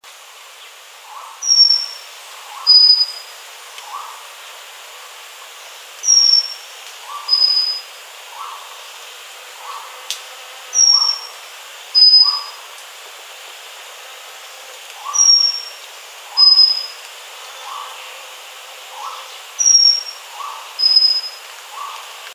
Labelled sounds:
Pygmy Cupwing (Pnoepyga pusilla)
- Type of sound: song
- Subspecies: annamensis
- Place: Mount Lang Bian, Vietnam
- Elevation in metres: 1800
- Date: 2009-02-19